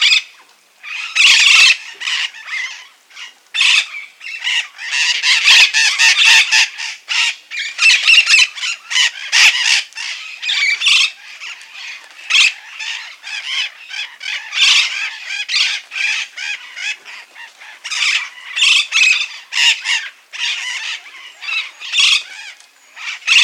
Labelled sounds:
Slender-billed Parakeet (Enicognathus leptorhynchus)